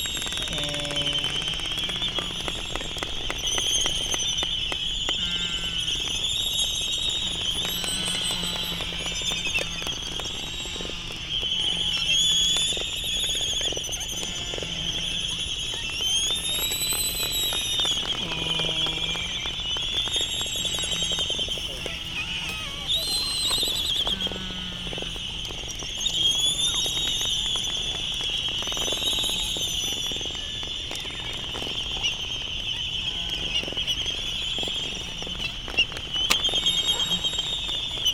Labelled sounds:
Laysan Albatross (Phoebastria immutabilis)